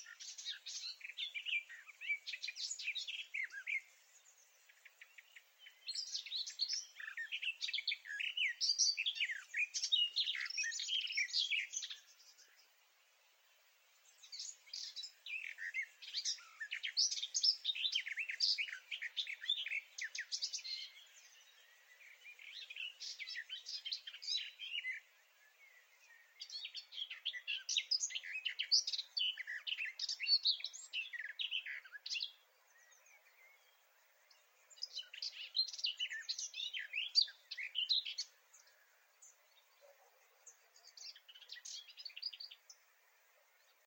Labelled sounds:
Garden Warbler (Sylvia borin)
- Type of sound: song